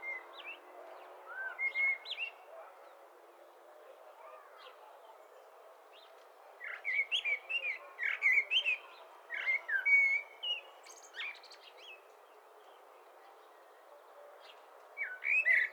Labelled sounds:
Common Blackbird (Turdus merula)
- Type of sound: song